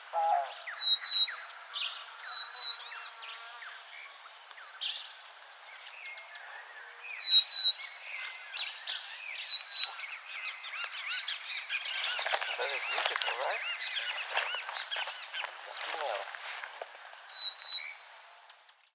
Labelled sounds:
Scrub Euphonia (Euphonia affinis)
- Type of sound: call
- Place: La Ensenada, Costa Rica
- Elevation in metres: 10
- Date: 2022-04-24 09:00